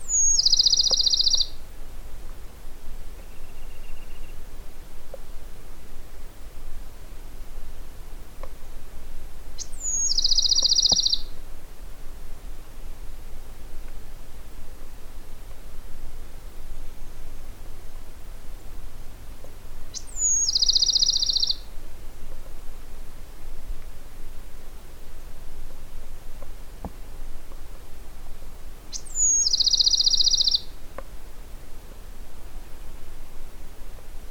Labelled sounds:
Bewick's Wren (Thryomanes bewickii)
- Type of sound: song